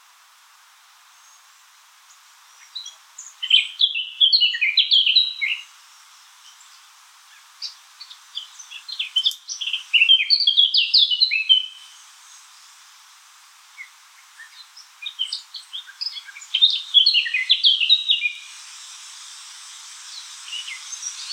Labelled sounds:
Eurasian Blackcap (Sylvia atricapilla)
- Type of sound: song